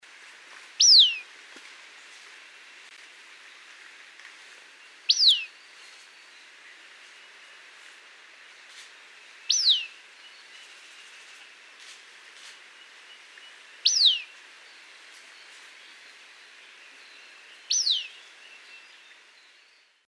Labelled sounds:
Mountain Elaenia (Elaenia frantzii)
- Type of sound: call, call b
- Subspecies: browni
- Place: San Lorenzo Ridge, Santa Marta Mts, Magdalena, Colombia
- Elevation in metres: 2590
- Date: 2012-04-15 11:15